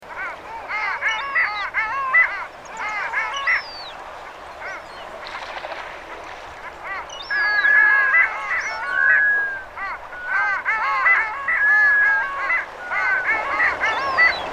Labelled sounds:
Long-tailed Duck (Clangula hyemalis)
- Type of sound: song
- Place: Avalon, Cape May County, New Jersey, United States
- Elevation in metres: 0
- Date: 2014-03-02 09:00